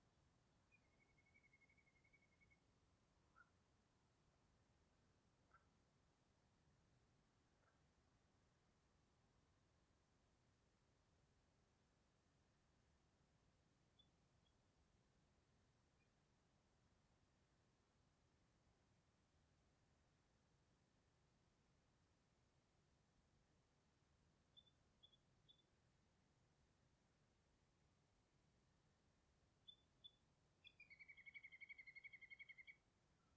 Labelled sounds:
Little Grebe (Tachybaptus ruficollis)
- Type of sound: nocturnal flight call
- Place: Middelburg, Middelburg, Zeeland, Netherlands
- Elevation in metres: 0
- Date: 2020-05-20 00:37